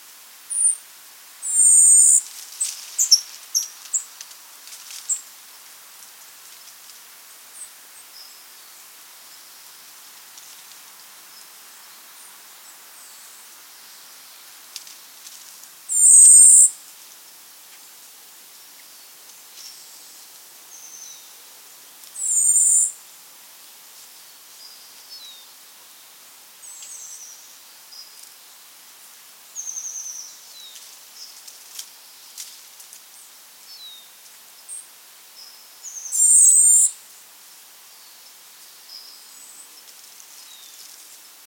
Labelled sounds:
Spotted Towhee (Pipilo maculatus)
- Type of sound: call